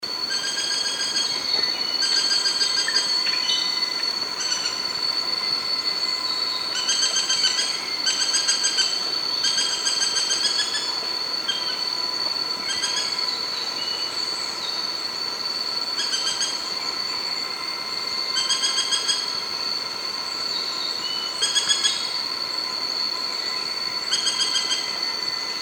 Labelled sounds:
Luzon Flameback (Chrysocolaptes haematribon)
- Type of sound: call
- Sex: female, male
- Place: Pagbilao, Quezon, Calabarzon, Philippines
- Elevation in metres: 170
- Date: 1985-04-13 10:40
- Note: Male and female chasing each other through forest